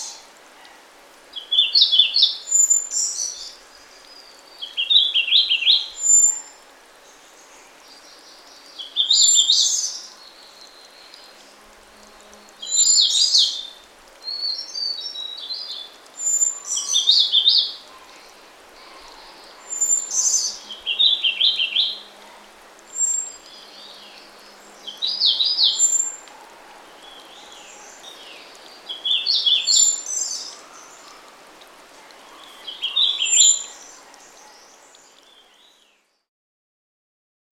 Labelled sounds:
Rufous-bellied Niltava (Niltava sundara)
- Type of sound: song